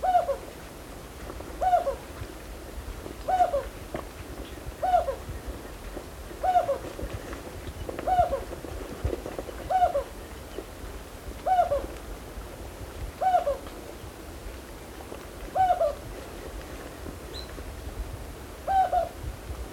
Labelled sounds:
Jocotoco Antpitta (Grallaria ridgelyi)